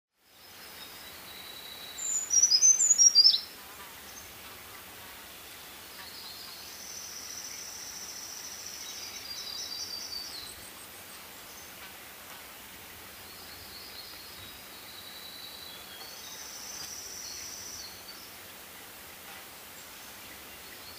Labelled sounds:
Brown Creeper (Certhia americana)
- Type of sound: song
- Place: Mt Mansfield, Vermont, United States
- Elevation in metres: 1000
- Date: 2012-05-30 09:26